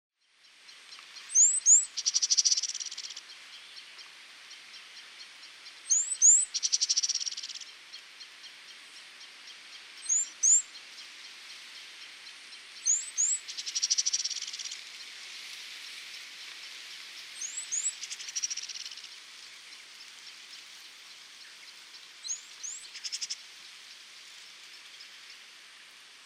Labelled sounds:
Red-cheeked Cordon-bleu (Uraeginthus bengalus)
- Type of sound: call
- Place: Tendaba, Kiang Central, Lower River, Gambia
- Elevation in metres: 30
- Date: 2018-06-21 16:30
- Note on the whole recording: Strong afternoon winds creating quite some noise